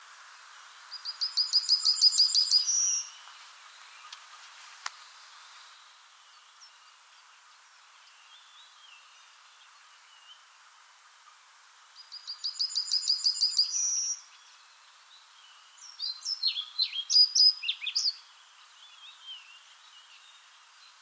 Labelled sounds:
Yellowhammer (Emberiza citrinella)
- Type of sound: song
- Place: Sørdalen, Bardu, Troms, Norway
- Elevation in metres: 100
- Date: 2019-05-30 06:30
- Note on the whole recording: Zoom F4 Telinga MK2